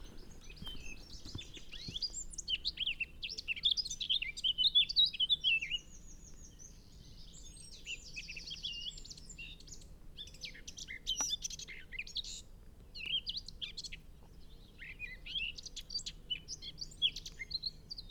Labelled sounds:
Eurasian Blackcap (Sylvia atricapilla)
- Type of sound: song
- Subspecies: atricapilla
- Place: Ryedale District, (near Helperthorpe), North Yorkshire, England, United Kingdom
- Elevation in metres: 80
- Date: 2019-05-10 07:27
- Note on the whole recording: Blackcap song ... not filtered ... parabolic ... background noise ... and horses hooves